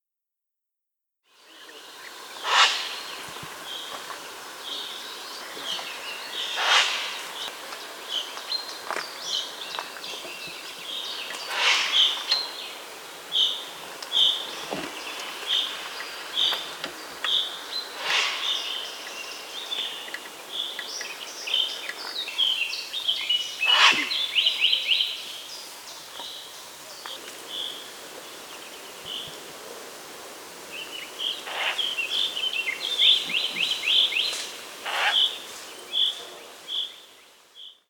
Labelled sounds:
Ural Owl (Strix uralensis)
- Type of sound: call